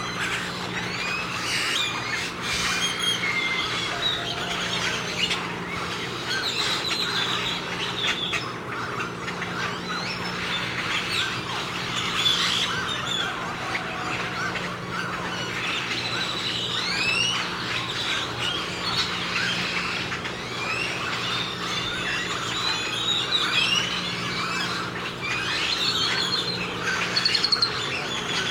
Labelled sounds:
Great-tailed Grackle (Quiscalus mexicanus)
- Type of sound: song